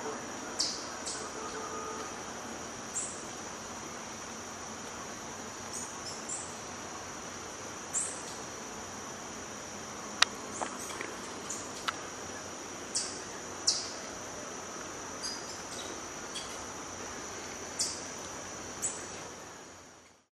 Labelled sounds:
Paradise Tanager (Tangara chilensis)